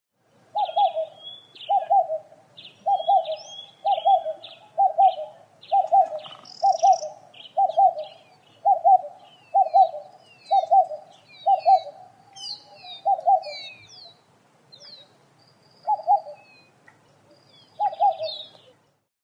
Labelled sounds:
Vinaceous Dove (Streptopelia vinacea)
- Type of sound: song
- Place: Gibe Gorge, Ethiopia
- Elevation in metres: 1100
- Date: 2011-02-21 08:30